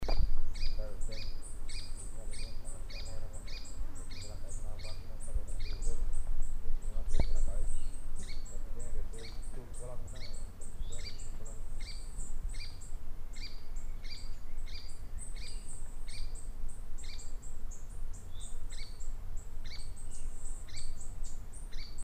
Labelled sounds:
Red-rumped Woodpecker (Veniliornis kirkii)
- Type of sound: call
- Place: Finca Ramírez, vereda Ayacucho, San Cayetano, Norte de Santander, Colombia
- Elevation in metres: 550
- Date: 2009-12-19 08:30
- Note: BSA 758